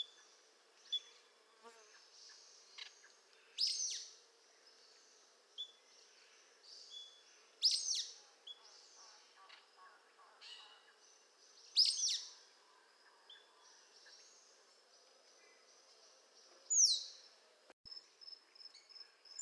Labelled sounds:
Rose-throated Becard (Pachyramphus aglaiae)
- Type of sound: call